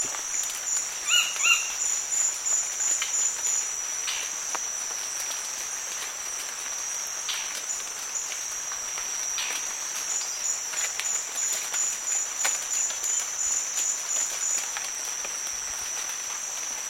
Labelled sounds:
Buff-throated Foliage-gleaner (Automolus ochrolaemus)
- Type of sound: song
- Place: Kourou, piste de la Montagne Plomb, French Guiana
- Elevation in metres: 10
- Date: 2018-10-14 10:30